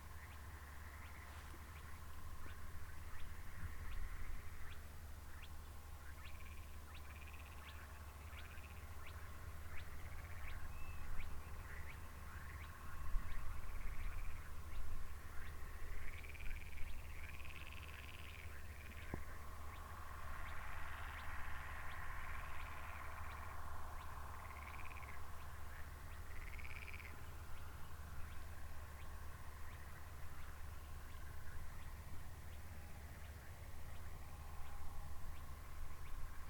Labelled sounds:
Spotted Crake (Porzana porzana)
- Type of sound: song